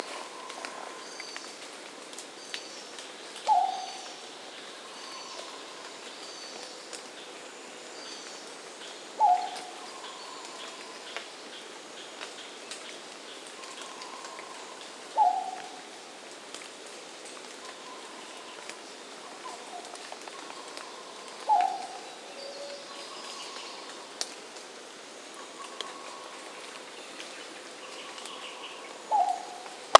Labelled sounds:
Rufous-headed Ground Roller (Atelornis crossleyi)
- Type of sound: call, song
- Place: Anjozorobe, Mananara Lodge, Madagascar
- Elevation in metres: 1300
- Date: 2015-10-31 07:42